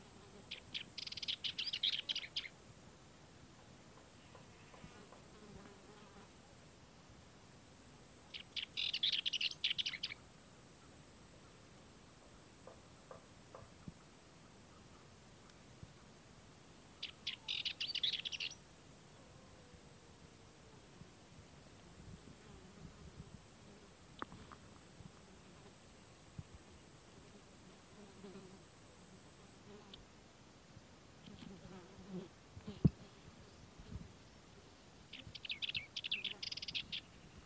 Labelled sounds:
Cyprus Warbler (Curruca melanothorax)
- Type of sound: call
- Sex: male, uncertain
- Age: juvenile
- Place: Akoursos, Paphos, Cyprus
- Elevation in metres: 110
- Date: 2022-05-27 07:30
- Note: At two juveniles following the male or the female between bushes